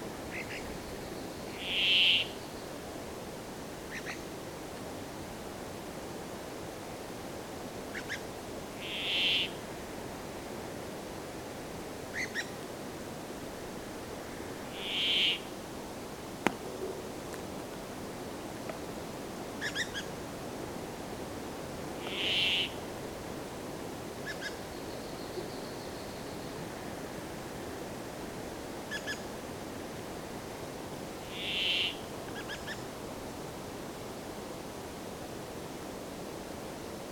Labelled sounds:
Brambling (Fringilla montifringilla)